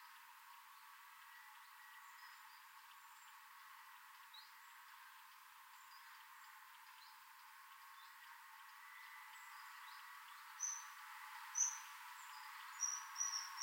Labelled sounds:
Eurasian Wren (Troglodytes troglodytes)
- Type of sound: alarm call, call, flight call
- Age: adult
- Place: Bobingen / Schwettinger -in Bayern, Germany
- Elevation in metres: 516
- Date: 2019-09-03 09:00
- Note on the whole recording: recordered in a riverside forest of a pond, beneath a creek -- sound was trapped -- ...for 4 days between 5,00-19,30 h MEZ..and between 21,00-4,30 h MEZ...EACH DAY -{{ the analyze of the birds is not shure...couse no bird seen }} background noise is strong the little creek beneath my recorder & some wind ....and farer away traffic noise , sorry. date/time now: Wednesday 4.9.19--05,00-12,20 a clock MEZ here: ... this is most exciting hardcore stuff of troglodytes trodlodytes ..... family .. imo place: ( KUSAwoidMITTEbiotogebieNpondCREEK ). ..the complete birds of THIS 4 days-place-session, see here: all birds...from monday2.9.19-thursday5.9.19 . generally to all IDs said: please when you use heaadphones..don't turn on so loud the sound...couse the squirrels on my recorder and the Ardea cinerea moving in the creek ....can be very loud! .... ....much ado ..see here the disscussion with ulf e. ( examptTecK2$$%55UB ) if you are interressted in all lovley Troglodytes troglodytes cuts here of my timer-session